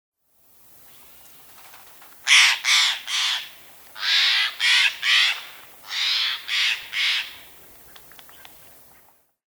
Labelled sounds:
Steller's Jay (Cyanocitta stelleri)
- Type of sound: call
- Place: Mount Laguna, Wooded Hills Rd, San Diego County, California, United States
- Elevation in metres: 1800
- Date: 2021-02-19 13:33